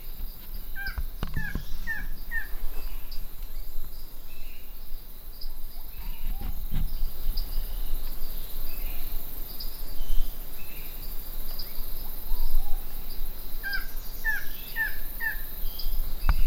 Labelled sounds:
Uniform Antshrike (Thamnophilus unicolor)
- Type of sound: song
- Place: Huicungo, Mariscal Cáceres Province, San Martin, Peru
- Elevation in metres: 2000
- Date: 2016-10-13 10:30